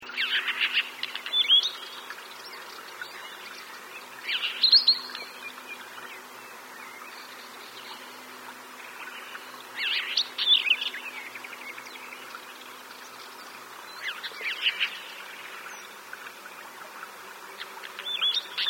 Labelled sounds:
Black Wheatear (Oenanthe leucura)
- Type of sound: call, song
- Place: Bellaguarda, Les Garrigues, Catalunya, Spain
- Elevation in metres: 650
- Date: 2014-04-19 08:49
- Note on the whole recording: two birds. Several calls and song